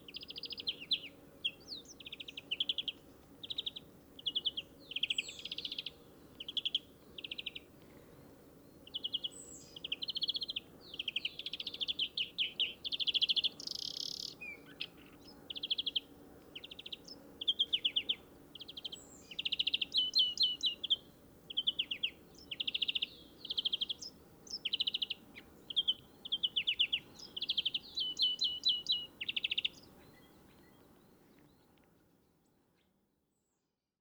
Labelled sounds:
European Greenfinch (Chloris chloris)
- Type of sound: song